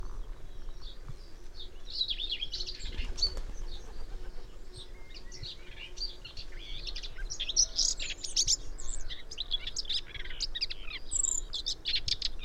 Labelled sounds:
Common Whitethroat (Curruca communis)
- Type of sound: imitation, song
- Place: Derrynafinnia, County Cork, Ireland
- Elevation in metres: 10
- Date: 2021-05-02 10:00
- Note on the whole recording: Mimicry of European bee-eater and more